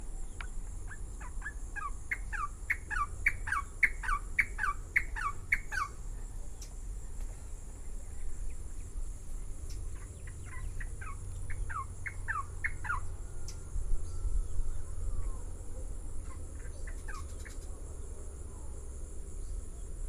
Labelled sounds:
Veracruz Wren (Campylorhynchus rufinucha)
- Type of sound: song
- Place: Chavarillo, Veracruz, Mexico
- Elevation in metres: 900
- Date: 2010-06-23 18:55
- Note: geographically isolated nominate taxon apparently soon to be split from 'Rufous-backed' taxa